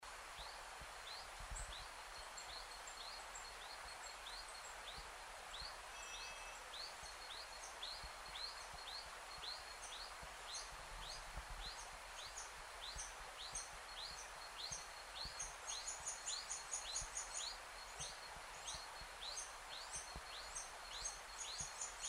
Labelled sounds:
Sickle-winged Guan (Chamaepetes goudotii)
- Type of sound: alarm call
- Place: Ulcumano Lodge, near Oxapampa. Pasco, Peru
- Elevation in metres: 2000
- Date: 2011-07-17
- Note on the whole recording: At least three individuals